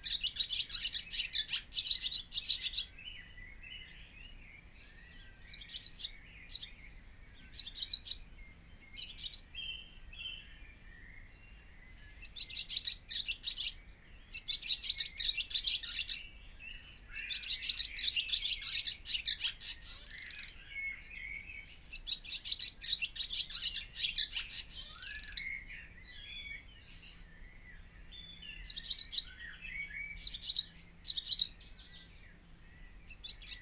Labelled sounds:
Barn Swallow (Hirundo rustica)
- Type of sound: song